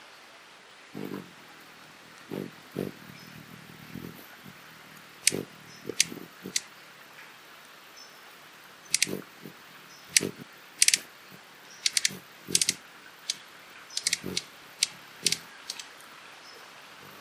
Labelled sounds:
Fork-tailed Woodnymph (Thalurania furcata)
- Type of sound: call, flight call, batido de asas
- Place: Alto Paraíso de Goiás, Alto Paraíso de Goiás, Goiás, Brazil
- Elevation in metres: 1200
- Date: 2021-06-22 11:14